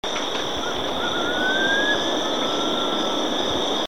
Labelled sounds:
Western Striolated Puffbird (Nystalus obamai)
- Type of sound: song?
- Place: above Misa Cantora, Rio San Francisco drainage, Cajamarca, Peru
- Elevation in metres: 1250
- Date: 2006-12-05
- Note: another song after 50 seconds, poor tape, not included here